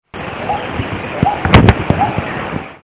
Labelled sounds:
Little Cuckoo-Dove (Macropygia ruficeps)
- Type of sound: song
- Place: Cangar-Tahura Raden Soerjo, East Java, Indonesia
- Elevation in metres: 1630
- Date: 2013-03-25 08:04
- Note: The forest is quite pristine with dense canopy; the weather was sunny; lots of Kukrup trees (Engelhardia spicata). This bird is common in this place